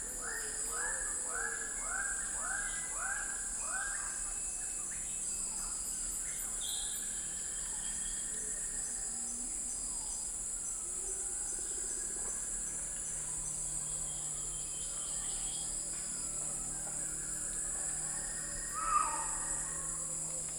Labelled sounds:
Trumpet Manucode (Phonygammus keraudrenii)
- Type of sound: call